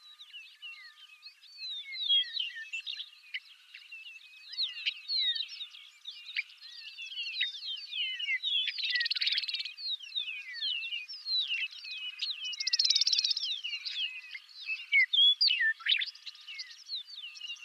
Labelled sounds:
Western Meadowlark (Sturnella neglecta)